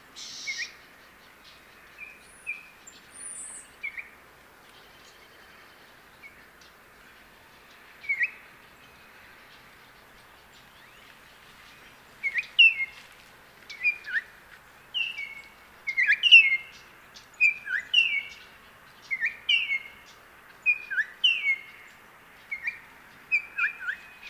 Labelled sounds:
Altamira Oriole (Icterus gularis)
- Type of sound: call